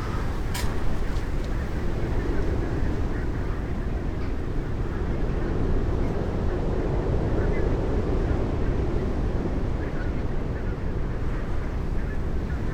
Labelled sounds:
Barnacle Goose (Branta leucopsis)